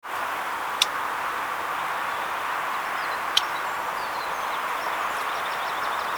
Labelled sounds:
Sedge Warbler (Acrocephalus schoenobaenus)
- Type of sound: call
- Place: Ferry Lane, Rainham, Essex, United Kingdom
- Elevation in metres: 1
- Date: 2009-07-04 07:40